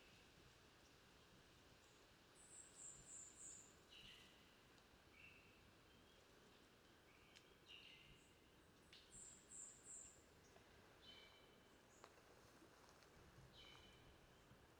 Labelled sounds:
Grey Currawong (Strepera versicolor)
- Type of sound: call